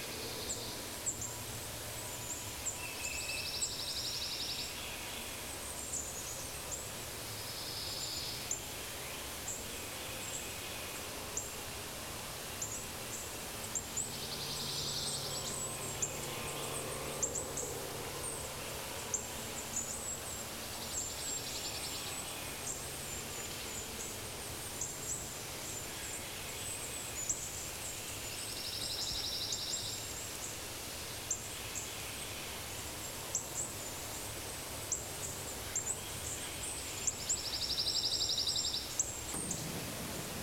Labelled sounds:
Pine Warbler (Setophaga pinus)
- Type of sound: song